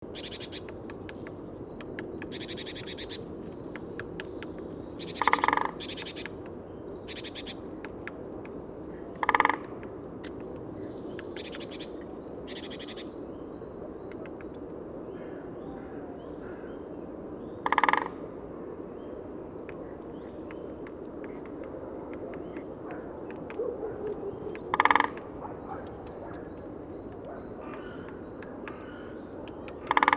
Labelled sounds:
Great Spotted Woodpecker (Dendrocopos major)
- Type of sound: drumming
- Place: Paris, Paris, Île-de-France, France
- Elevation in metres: 50
- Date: 2011-01-30 11:30
- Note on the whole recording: 5em ind